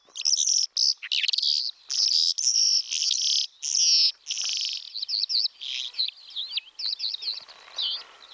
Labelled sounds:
Calandra Lark (Melanocorypha calandra)
- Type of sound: call, flight call
- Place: Campo de Belchite (near Codo), Zaragoza, Aragon, Spain
- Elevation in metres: 260
- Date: 2022-05-17 20:00